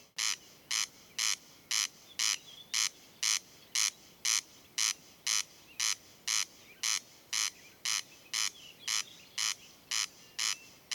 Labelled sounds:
Corn Crake (Crex crex)
- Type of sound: song
- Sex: male
- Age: adult
- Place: Alver, Norway
- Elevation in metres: 30
- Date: 2023-06-19 02:30